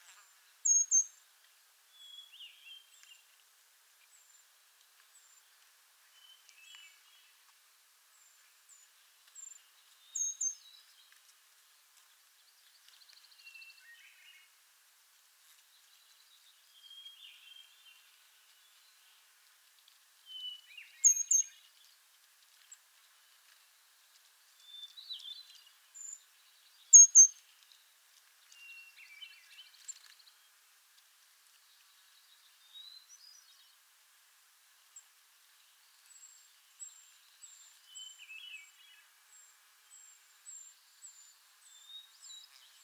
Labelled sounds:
Brown Creeper (Certhia americana)
- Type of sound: call